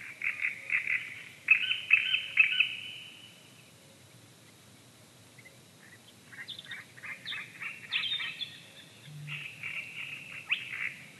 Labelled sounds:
Great Reed Warbler (Acrocephalus arundinaceus)
- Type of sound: song